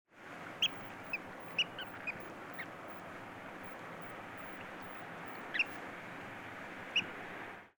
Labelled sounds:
Long-billed Dowitcher (Limnodromus scolopaceus)
- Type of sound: call
- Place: Oyhut Game Range, Ocean Shores, Grays Harbor, Washington, United States
- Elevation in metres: 10
- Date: 2012-10-06 12:30
- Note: From a foraging juvenile